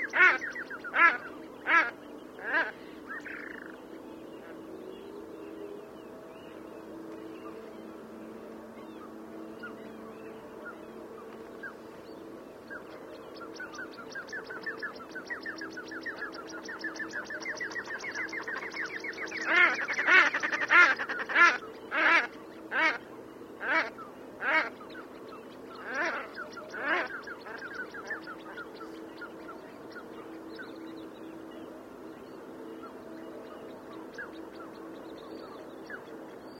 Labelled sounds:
Common Shelduck (Tadorna tadorna)
- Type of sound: call